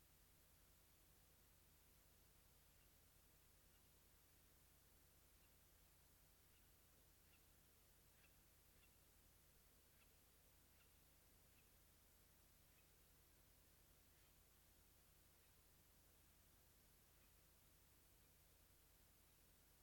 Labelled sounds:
Common Snipe (Gallinago gallinago)
- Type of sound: nocturnal flight call
- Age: adult
- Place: Kinloch, Isle of Rum, Scotland, United Kingdom
- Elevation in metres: 10
- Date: 2021-03-21 03:03